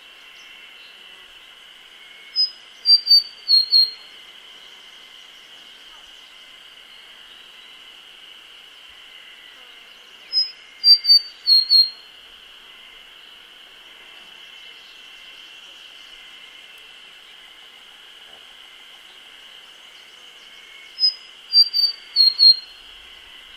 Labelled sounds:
Large-billed Leaf Warbler (Phylloscopus magnirostris)
- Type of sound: song